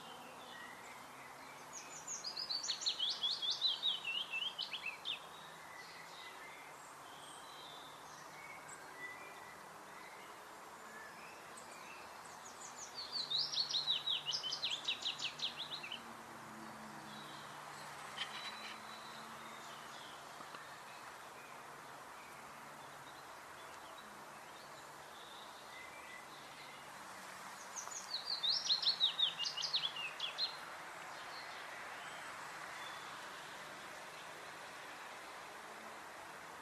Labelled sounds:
Willow Warbler (Phylloscopus trochilus)